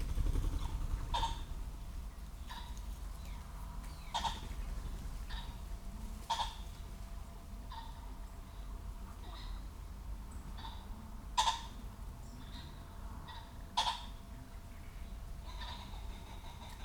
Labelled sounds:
Common Pheasant (Phasianus colchicus)